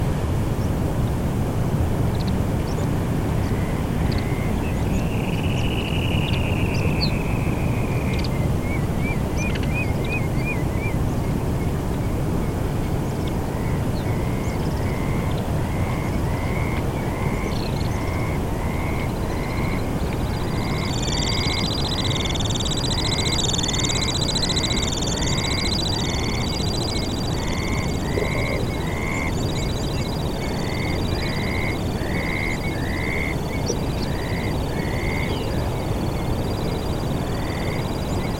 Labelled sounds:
Temminck's Stint (Calidris temminckii)
- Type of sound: song
- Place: Stekenjokk, Lappland, Sweden
- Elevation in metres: 800
- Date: 2017-06-06 04:00
- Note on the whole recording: Photos available